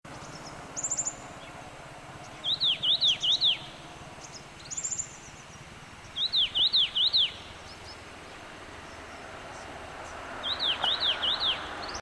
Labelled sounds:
Palawan Tit (Pardaliparus amabilis)
- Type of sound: song
- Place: Palawan; near Sabang, Philippines
- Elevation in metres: 100
- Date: 2010-04-21
- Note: Previously published on AVoCet as AV10575. Certainty: 100%. ID determined by: not specifically indicated; recordist normally sees birds recorded and indicates if any question; matches knowns. GPS: estimate from Google Earth